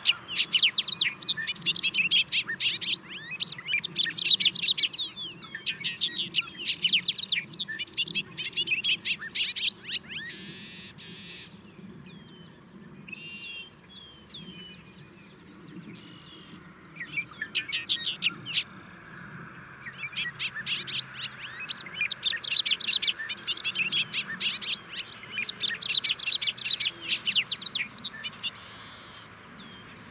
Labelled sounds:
Bobolink (Dolichonyx oryzivorus)
- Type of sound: song